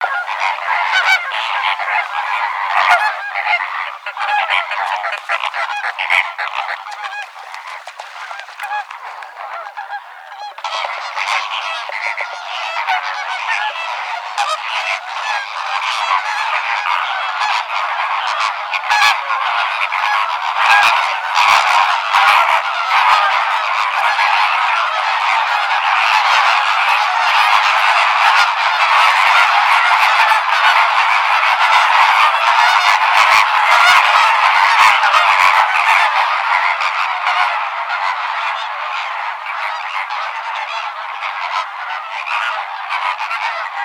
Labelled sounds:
Greater Flamingo (Phoenicopterus roseus)
- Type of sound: flight call, flocks of various size flying over
- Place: Saintes-Maries-de-la-Mer, Bouches-du-Rhône, Provence-Alpes-Côte d'Azur, France
- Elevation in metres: 0
- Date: 2017-02-26 17:00